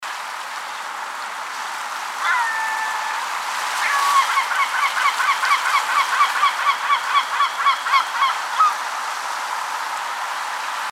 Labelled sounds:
Kelp Gull (Larus dominicanus)
- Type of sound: song
- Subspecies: vetula
- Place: Stony Point, Betty's Bay, Western Cape, South Africa
- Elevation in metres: 0
- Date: 2019-10-19 11:56